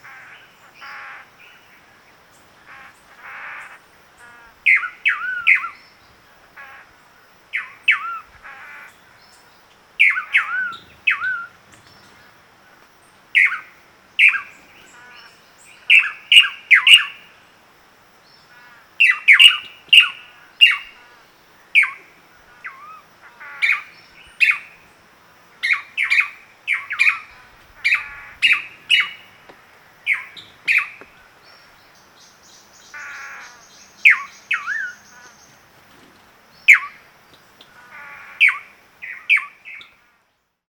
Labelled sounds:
Blue Manakin (Chiroxiphia caudata)